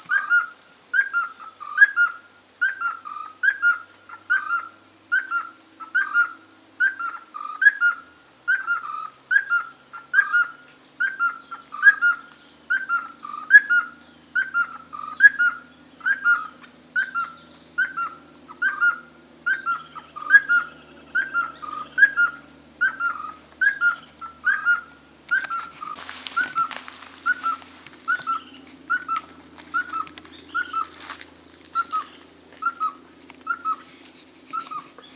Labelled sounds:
Chestnut-headed Crake (Rufirallus castaneiceps)
- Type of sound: song
- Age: adult
- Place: WildSumaco Lodge, Hatun Sumaku, Cantón Archidona, Provincia de Napo, Ecuador
- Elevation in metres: 1700
- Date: 2022-02-07 15:00